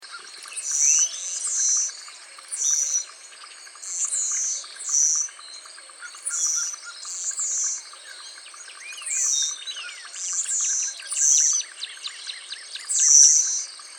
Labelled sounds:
Blue-black Grassquit (Volatinia jacarina)
- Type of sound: song
- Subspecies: splendens
- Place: Las Cabras, Álamos, Sonora, Mexico
- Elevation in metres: 300
- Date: 2019-07-24 05:43
- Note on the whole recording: single male in the same general area as the bird recorded earlier